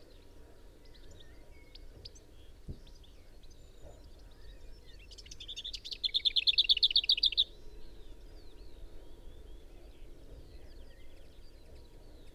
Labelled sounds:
Lesser Whitethroat (Curruca curruca)
- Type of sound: song